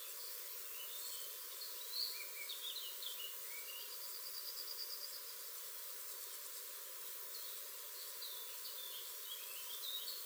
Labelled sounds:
Common Chiffchaff (Phylloscopus collybita)
- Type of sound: song